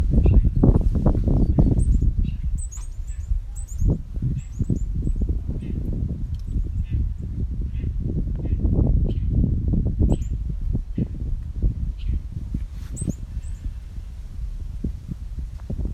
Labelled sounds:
Yellow-bellied Tit (Pardaliparus venustulus)
- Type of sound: call
- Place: Cape Nanhui, China
- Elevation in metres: 0
- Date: 2018-02-14 09:30